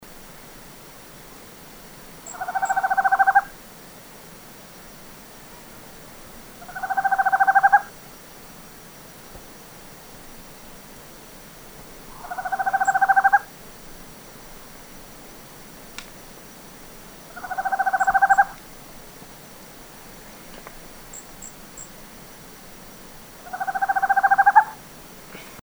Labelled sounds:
Tropical Screech Owl (Megascops choliba)
- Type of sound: canto
- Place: Fazenda Logradouro, Quixada-CE, Ceará, Brazil
- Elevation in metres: 190
- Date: 2017-01-27 21:00
- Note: remarks:2 indivíduos adultos; habitat:Caatinga; recorder:Sony PCM-M10; microphone:Sennheiser ME-066; volume setting:7.; weather:Estrelado